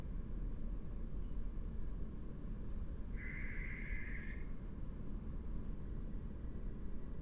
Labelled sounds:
Western Barn Owl (Tyto alba)
- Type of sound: nocturnal flight call
- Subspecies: alba
- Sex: male, uncertain
- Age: adult
- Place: Great Britain, North Yorkshire, England, United Kingdom
- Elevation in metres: 30
- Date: 2020-05-06 01:30
- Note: Flight call given by male bird, close to Noc-Mig recorder, flying along railway line embankments adjacent to a housing estate